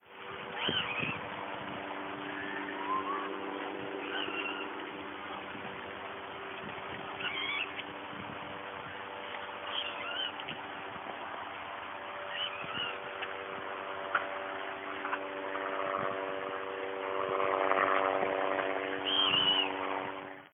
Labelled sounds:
Water Rail (Rallus aquaticus)
- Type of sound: call
- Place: Raversijde Vloc (near Oostende), West-Vlaanderen, Vlaanderen, Belgium
- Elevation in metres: 0
- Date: 2020-11-08 10:49